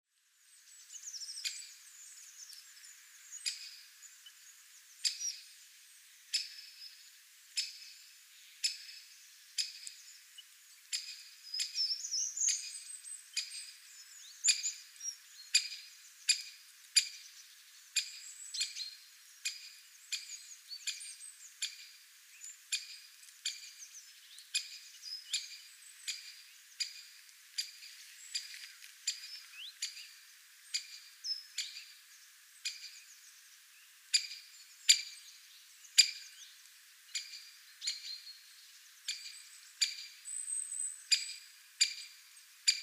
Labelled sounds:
Great Spotted Woodpecker (Dendrocopos major)
- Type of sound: call
- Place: Gilze, Gilze en Rijen, Noord-Brabant, Netherlands
- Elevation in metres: 30
- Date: 2019-01-06 11:30